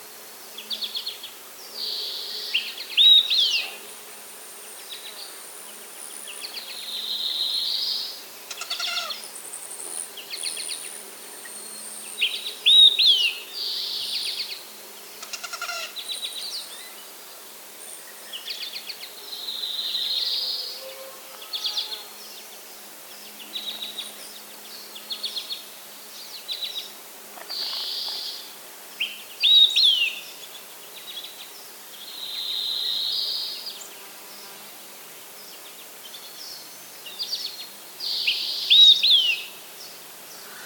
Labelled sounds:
Olive-sided Flycatcher (Contopus cooperi)
- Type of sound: song
- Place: Fort Flagler State Park, Marrowstone, Jefferson County, Washington, United States
- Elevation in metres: 40
- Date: 2021-05-22 10:00